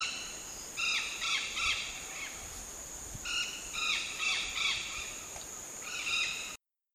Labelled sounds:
Golden Parakeet (Guaruba guarouba)
- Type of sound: call, song
- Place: Porto de Moz, State of Pará, Brazil
- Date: 2013-09-24